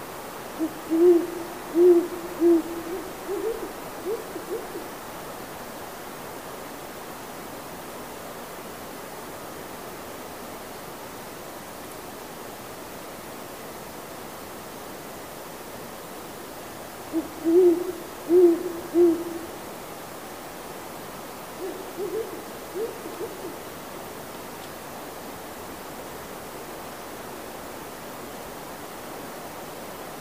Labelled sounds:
Great Horned Owl (Bubo virginianus)
- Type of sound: call